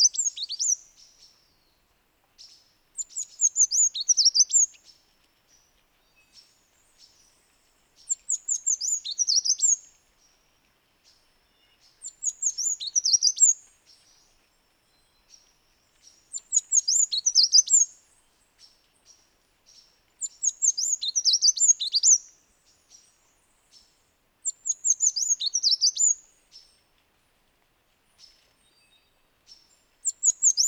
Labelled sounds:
Choco Vireo (Vireo masteri)
- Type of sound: song